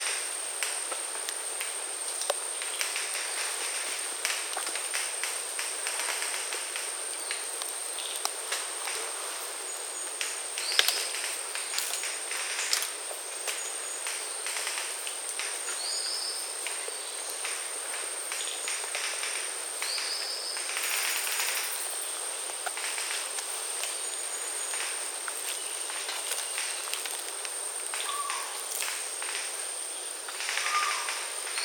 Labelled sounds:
Scaled Ground Cuckoo (Neomorphus squamiger)
- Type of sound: bill snap
- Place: Cristalino Jungle Lodge-Torre 2, Alta Floresta, Mato Grosso, Brazil
- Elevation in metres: 280
- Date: 2018-07-15 10:38
- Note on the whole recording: Bill snapping from a pair, unseen at the time of vocalization. Glimpsed after some effort